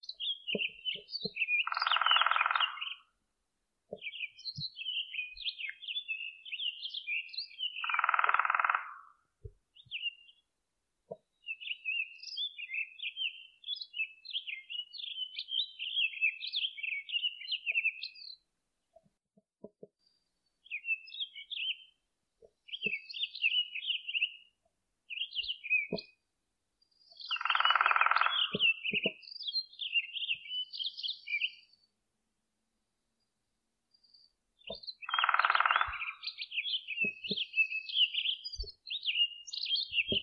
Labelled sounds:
Townsend's Solitaire (Myadestes townsendi)
- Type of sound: song
- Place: Placer Big Trees Grove, Placer County, California, United States
- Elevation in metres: 1600
- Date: 2017-05-13 19:30
- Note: also White-headed Woodpecker drumming